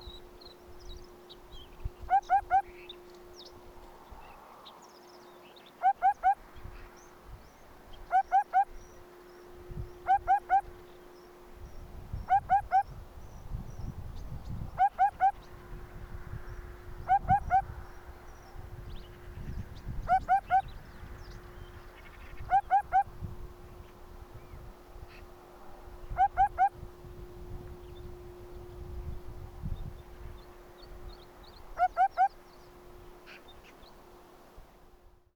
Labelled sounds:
Eurasian Hoopoe (Upupa epops)